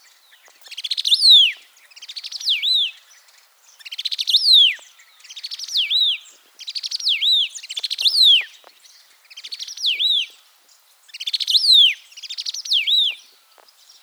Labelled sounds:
Streaked Laughingthrush (Trochalopteron lineatum)